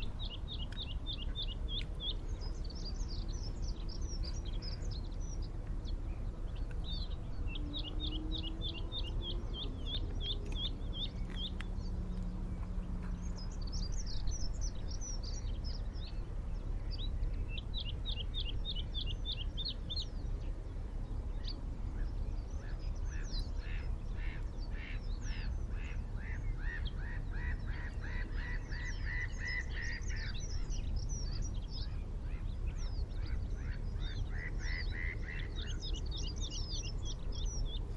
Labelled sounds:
Bluethroat (Luscinia svecica)
- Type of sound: song